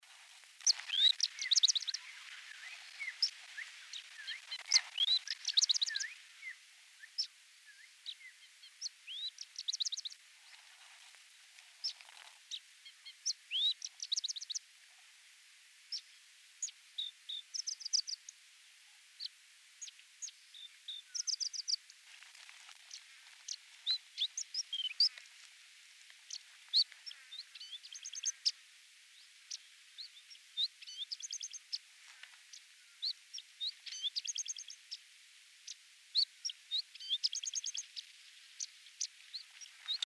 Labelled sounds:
Horsfield's Bush Lark (Mirafra javanica)
- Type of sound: flight song, song
- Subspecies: timorensis
- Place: near Los Palos, East Timor
- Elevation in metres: 380